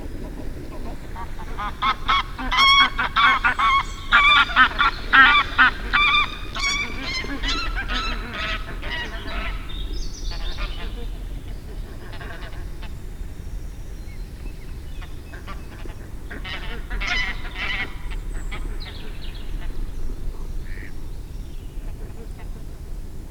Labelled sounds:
Greylag Goose (Anser anser)
- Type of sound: call